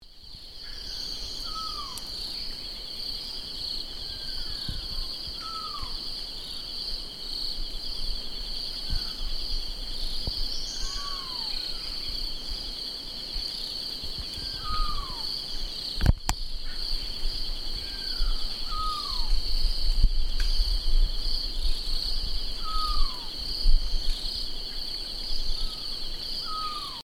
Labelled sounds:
Bar-tailed Trogon (Apaloderma vittatum)
- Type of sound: call
- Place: Woteva Forest, Cameroon
- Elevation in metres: 1500
- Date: 2018-02-16 09:00